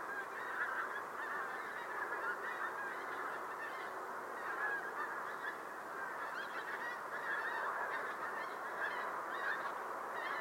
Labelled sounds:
Pink-footed Goose (Anser brachyrhynchus)
- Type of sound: nocturnal flight call